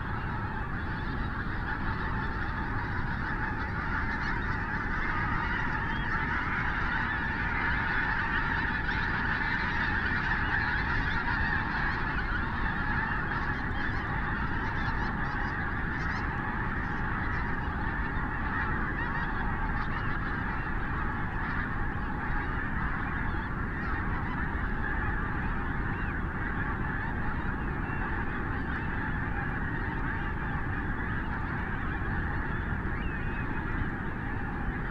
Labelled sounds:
Pink-footed Goose (Anser brachyrhynchus)